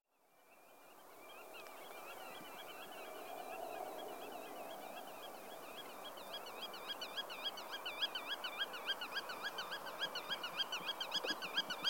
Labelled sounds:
Black-tailed Godwit (Limosa limosa)
- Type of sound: call
- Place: Hanila Parish, Lääne maakond, Estonia
- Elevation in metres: 20
- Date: 2017-05-13 06:00
- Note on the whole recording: Unmodified recording Bird flying overhead with others in the background. Breeding ground on Tuhu Soo mire